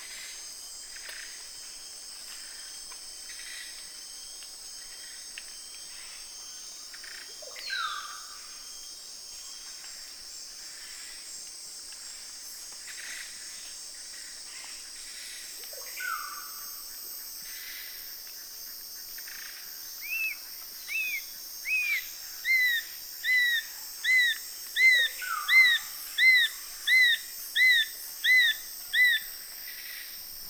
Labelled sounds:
Brown Nunlet (Nonnula brunnea)
- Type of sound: song